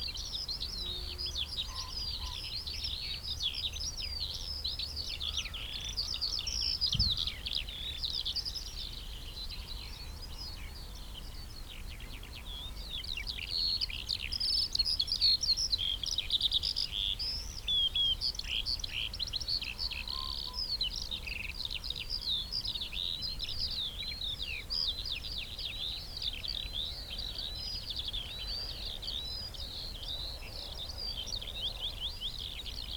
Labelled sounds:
Eurasian Skylark (Alauda arvensis)
- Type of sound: song